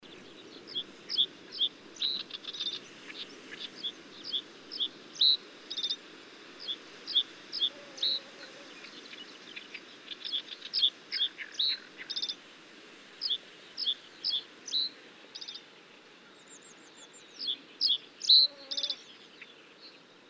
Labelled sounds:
Common Reed Bunting (Emberiza schoeniclus)
- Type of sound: song
- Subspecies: passerina
- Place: Terkhiin Tsagaan Nuur, Mongolia
- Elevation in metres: 2100
- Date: 2013-06-09 10:48